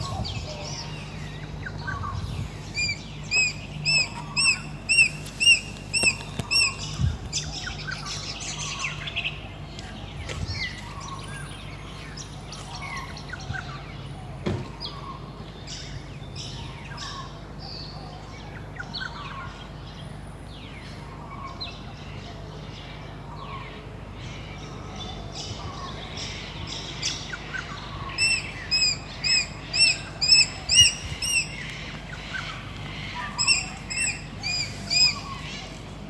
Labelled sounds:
Grey Goshawk (Accipiter novaehollandiae)
- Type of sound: begging call
- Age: adult
- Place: Charles Darwin University, Darwin Municipality, Northern Territory, Australia
- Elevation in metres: 10
- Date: 2021-05-07 06:57
- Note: immature bird calling for parent to assist in feeding; parent had just delivered freshly caught and plucked bird but had moved away after transferring food to youngster; same bird as XC646145